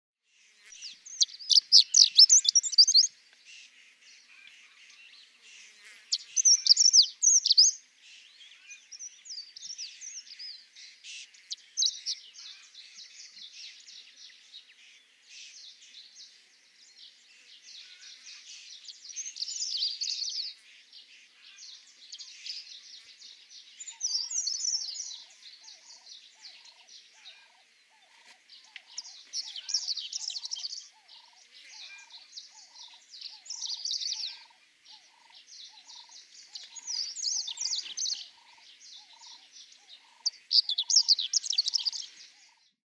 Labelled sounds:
Foxy Lark (Calendulauda alopex)
- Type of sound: song
- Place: West of Negele, Ethiopia
- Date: 2015-12-13 16:00